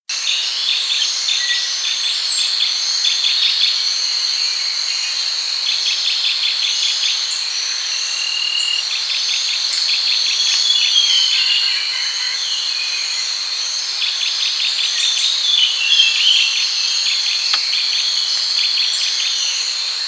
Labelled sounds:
Bar-throated Apalis (Apalis thoracica)
- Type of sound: song
- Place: Nyumbanitu, Udzungwa Mts, Iringa Region, Tanzania
- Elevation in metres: 1720
- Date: 1992-03-23 06:20